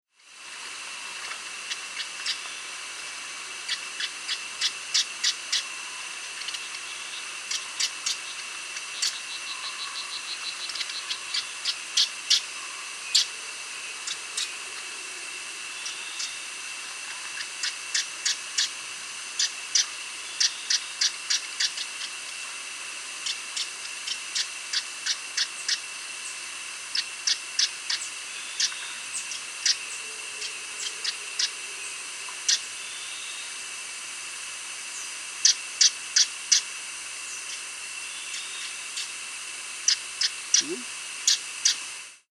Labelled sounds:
Wedge-billed Woodcreeper (Glyphorynchus spirurus)
- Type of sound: call
- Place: La Selva biological station, Heredia, Costa Rica
- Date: 2010-03-13 14:00